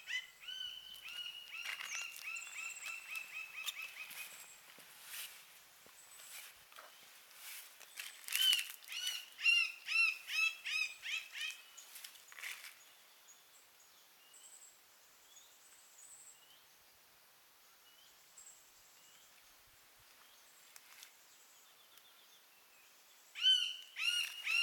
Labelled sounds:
Bay Woodpecker (Blythipicus pyrrhotis)
- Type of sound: call